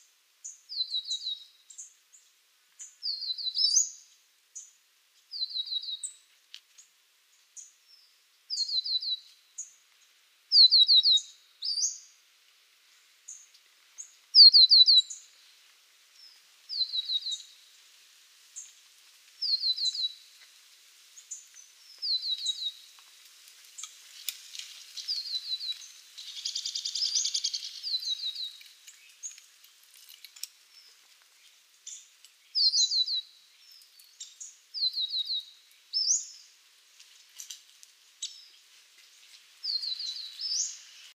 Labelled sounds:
West Mexican Euphonia (Euphonia godmani)
- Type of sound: call